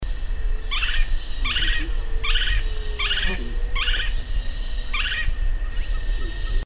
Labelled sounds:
Golden-naped Woodpecker (Melanerpes chrysauchen)
- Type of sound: call
- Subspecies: chrysauchen
- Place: El Chorogo, Puerto Armuelles, Chiriquí, Panama
- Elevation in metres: 550
- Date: 2014-03-02 10:00
- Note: Male in tall tree in open country